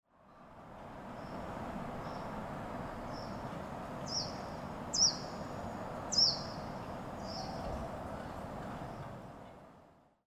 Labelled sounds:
Swinhoe's White-eye (Zosterops simplex)
- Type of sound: call, flight call
- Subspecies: simplex
- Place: Tianlin Community, Shanghai, China
- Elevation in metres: 10
- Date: 2022-08-29 11:29